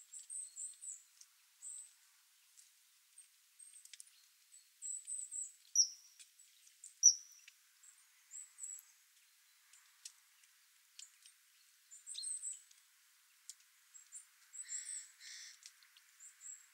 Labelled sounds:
Common Kingfisher (Alcedo atthis)
- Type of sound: call